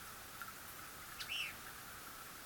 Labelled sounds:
Cassin's Kingbird (Tyrannus vociferans)
- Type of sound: call
- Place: Oasis, Mono County, California, United States
- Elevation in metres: 1600
- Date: 2021-06-11 05:30